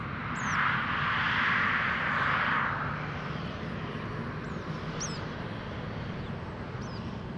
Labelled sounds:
Red-throated Pipit (Anthus cervinus)
- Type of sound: flight call
- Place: Al Hamriya, Sharjah, United Arab Emirates
- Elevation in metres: 10
- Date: 2023-01-10 10:30